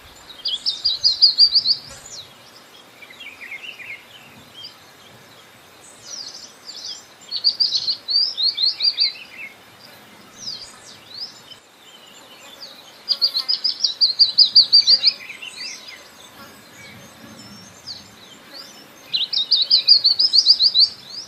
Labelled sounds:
Tropical Gnatcatcher (Polioptila plumbea)
- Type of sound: song
- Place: Sítio Pau Preto, Potengi-CE, Ceará, Brazil
- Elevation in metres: 550
- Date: 2019-01-05 16:23